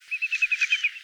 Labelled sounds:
Eurasian Whimbrel (Numenius phaeopus)
- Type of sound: call
- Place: De Ronde Venen (near Waverveen), De Ronde Venen, Utrecht, Netherlands
- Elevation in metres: -10
- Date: 2016-05-07 13:15